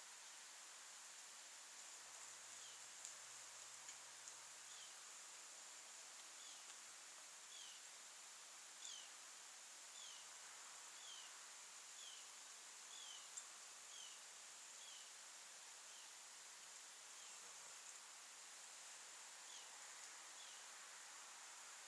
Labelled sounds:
Arctic Tern (Sterna paradisaea)
- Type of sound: nocturnal flight call
- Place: Minde, Bergen, Vestland, Norway
- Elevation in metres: 90
- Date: 2020-08-19 02:06